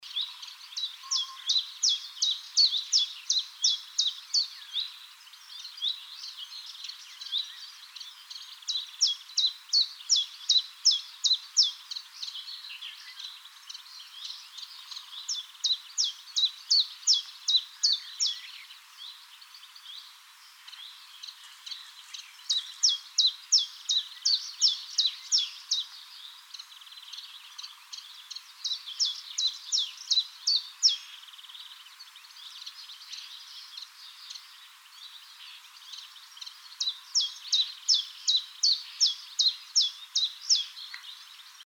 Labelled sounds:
Common Chiffchaff (Phylloscopus collybita)
- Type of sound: song
- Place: Wendschotter und Vorsfelder Drömling (NSG), Germany
- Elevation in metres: 60
- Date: 2019-05-05 07:00
- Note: Editing: High-pass filter, some amplification. Equipment: Olympus LS-12 digital recorder with Audio-technica ATR 6550 shotgun